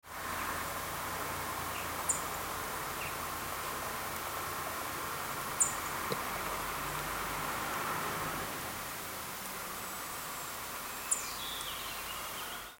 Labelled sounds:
Song Thrush (Turdus philomelos)
- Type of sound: flight call
- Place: Ayvalık, Turkey
- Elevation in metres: 40
- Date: 2006-10-24 07:30